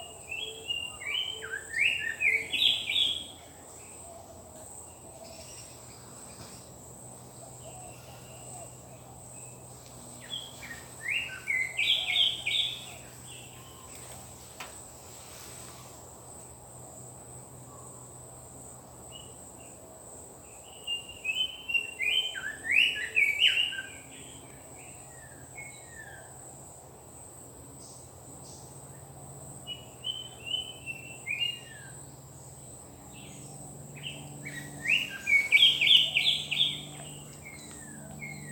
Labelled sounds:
Grey Whistler (Pachycephala simplex)
- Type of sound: song